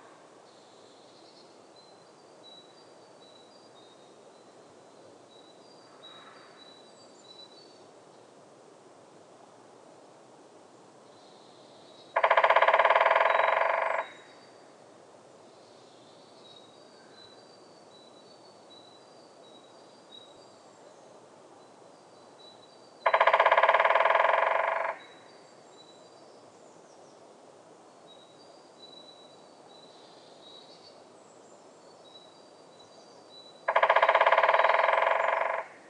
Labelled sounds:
White-backed Woodpecker (Dendrocopos leucotos)
- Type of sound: drumming